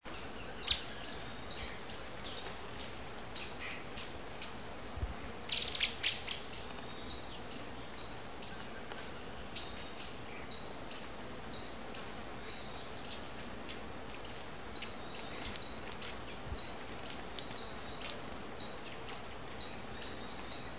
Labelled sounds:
Minas Gerais Tyrannulet (Phylloscartes roquettei)
- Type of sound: song
- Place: Fazenda Corredor, Engenheiro Navarro, Minas Gerais, Brazil
- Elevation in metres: 890
- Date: 2006-07-19 10:00